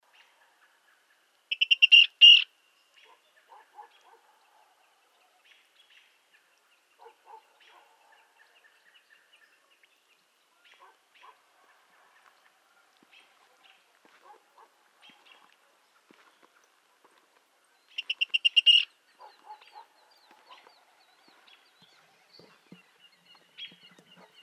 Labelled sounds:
Virginia Rail (Rallus limicola)
- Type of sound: call
- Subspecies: limicola
- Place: Rocky View County, Division No. 6, Alberta, Canada
- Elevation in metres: 1300
- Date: 2014-06-08 22:17
- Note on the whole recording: Horse Creek marshes 3rd recording of this individual